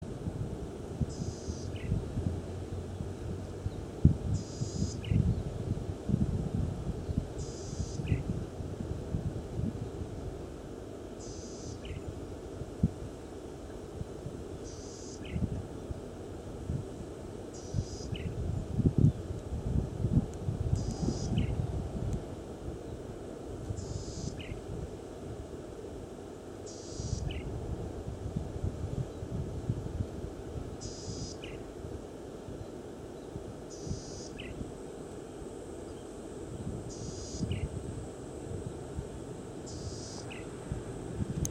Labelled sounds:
Golden-headed Cisticola (Cisticola exilis)
- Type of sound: song
- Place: Smithfield, Queensland, Australia
- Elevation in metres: 10
- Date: 2014-02-21 04:30
- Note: Audio extracted from video, calling from fence post